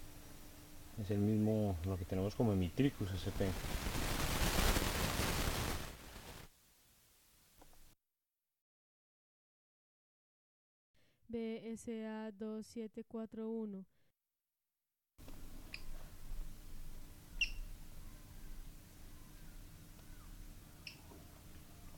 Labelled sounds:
Pearly-vented Tody-Tyrant (Hemitriccus margaritaceiventer)